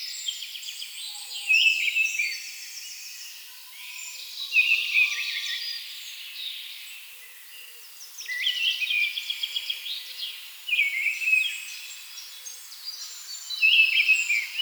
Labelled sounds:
Mistle Thrush (Turdus viscivorus)
- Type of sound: song